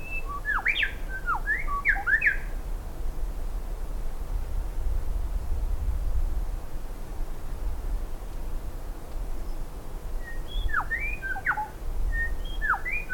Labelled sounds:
Whiskered Wren (Pheugopedius mystacalis)